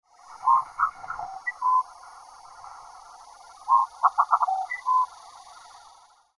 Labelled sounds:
Song Wren (Cyphorhinus phaeocephalus)
- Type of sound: song
- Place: Pipeline Road, Panama
- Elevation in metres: 70
- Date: 2013-08-09
- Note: Amplified recording. Regular quality